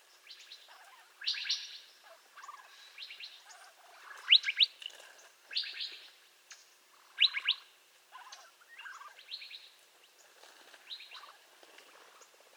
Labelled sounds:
Curve-billed Thrasher (Toxostoma curvirostre)
- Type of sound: dawn calling